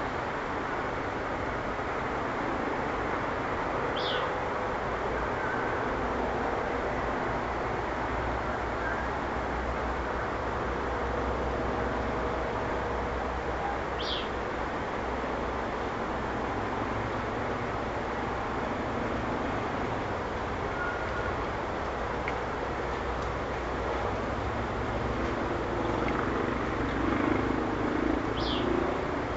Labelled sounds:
Mountain Elaenia (Elaenia frantzii)
- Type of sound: call